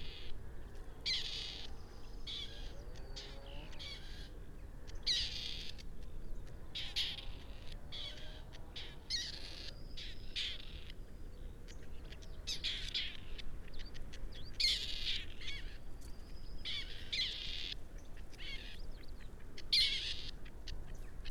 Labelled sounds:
Grey Partridge (Perdix perdix)